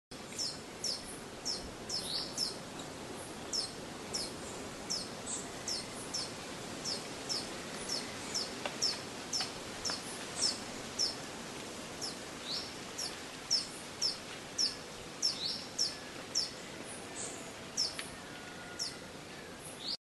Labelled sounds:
Scale-throated Hermit (Phaethornis eurynome)
- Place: PROCOSARA, PN San Rafael, Paraguay
- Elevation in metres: 200
- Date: 2007-06-18 11:35